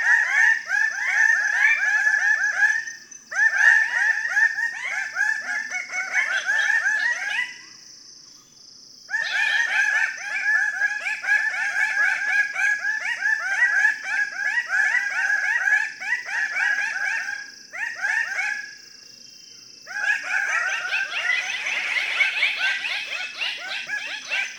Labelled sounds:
Red Bird-of-paradise (Paradisaea rubra)
- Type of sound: song